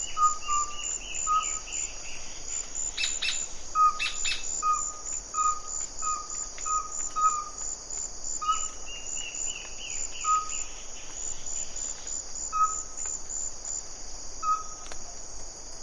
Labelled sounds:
Rusty-belted Tapaculo (Liosceles thoracicus)